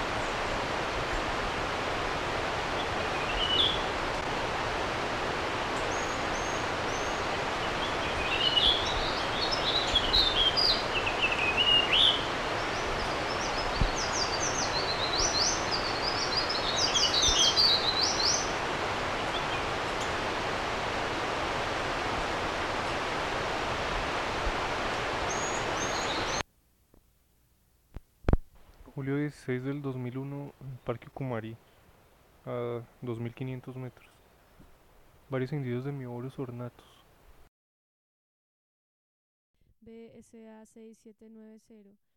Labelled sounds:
Golden-fronted Whitestart (Myioborus ornatus)